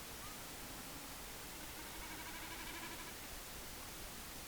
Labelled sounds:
Common Snipe (Gallinago gallinago)
- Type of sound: flight call, song
- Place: La Chaumusse, Jura, Bourgogne-Franche-Comté, France
- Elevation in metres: 800
- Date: 2021-04-25 01:00